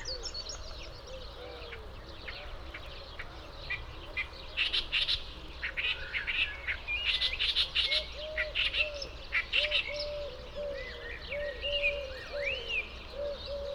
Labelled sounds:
Clamorous Reed Warbler (Acrocephalus stentoreus)
- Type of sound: song